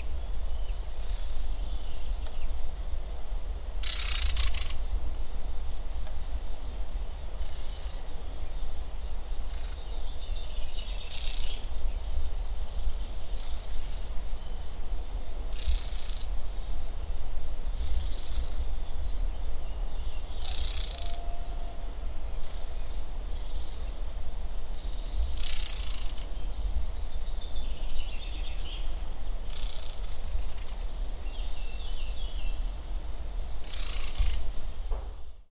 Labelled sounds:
Mistle Thrush (Turdus viscivorus)